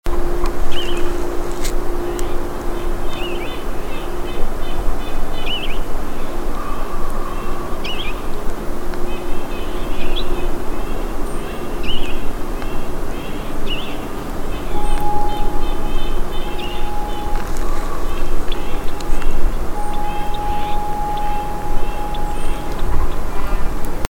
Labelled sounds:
Purple Finch (Haemorhous purpureus)
- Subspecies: californicus